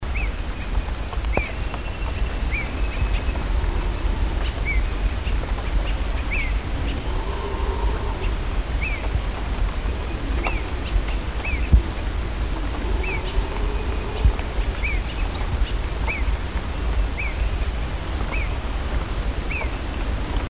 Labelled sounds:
Santa Marta Bush Tyrant (Myiotheretes pernix)
- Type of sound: call
- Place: Estacion San Lorenzo arriba (PNN Sierra Nevada de Santa Marta), Vereda San Lorenzo, Mpio San Lorenzo, Magdalena, Colombia
- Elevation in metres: 2300
- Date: 2000-11-02